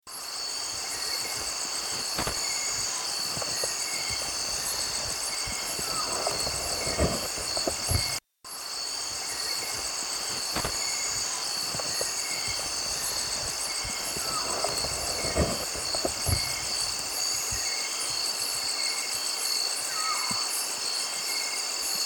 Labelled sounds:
Romblon Hawk-Owl (Ninox spilonotus)
- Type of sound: call, territorial call
- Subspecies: fisheri
- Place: Dobdoban, San Agustin, Philippines
- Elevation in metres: 50